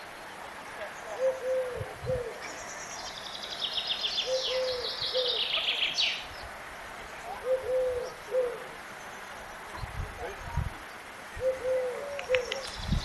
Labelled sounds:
Eurasian Collared Dove (Streptopelia decaocto)
- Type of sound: song
- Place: Lefkada (near Spartochori), Ionian Islands, Decentralized Administration of Peloponnese, Western Greece and the Ionian, Greece
- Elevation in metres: 50
- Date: 2023-06-17 11:30